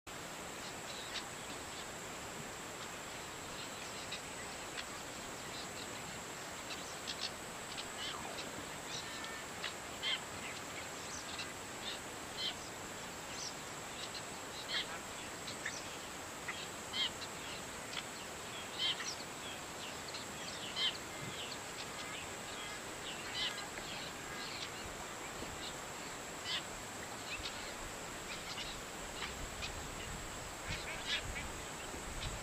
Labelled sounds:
African Reed Warbler (Acrocephalus baeticatus)
- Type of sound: begging call, call
- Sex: female, male
- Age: juvenile
- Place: brazo del este, sevilla, andalucía, Spain
- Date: 2015-08-01
- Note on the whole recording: Un grupo familiar. Este ecosistema consiste en una serie de arrozales, sus canales de irrigación y algunas zonas esteparias. Sobre todo en los canales hay una gran cantidad de vegetación asociada al agua y gran diversidad de aves palustres